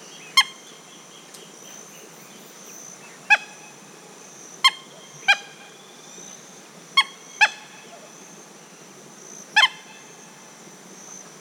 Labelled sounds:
Common Gallinule (Gallinula galeata)
- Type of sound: call